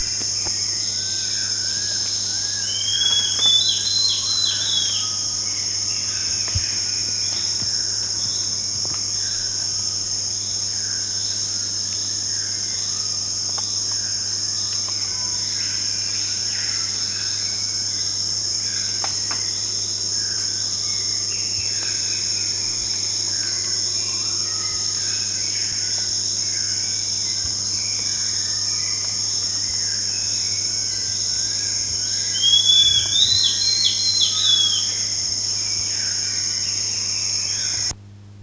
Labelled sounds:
Hairy-crested Antbird (Rhegmatorhina melanosticta)
- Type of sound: song
- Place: Cocha Cashu Biological Station, Manu National Park, Peru
- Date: 2001-09-27